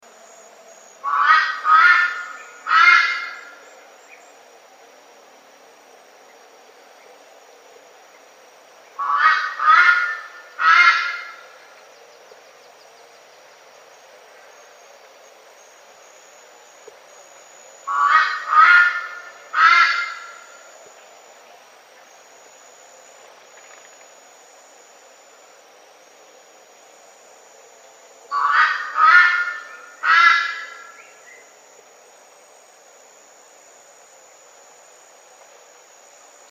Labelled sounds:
Red-billed Brushturkey (Talegalla cuvieri)
- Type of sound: song
- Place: Sorong, Indonesia
- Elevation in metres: 150
- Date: 2009-08-06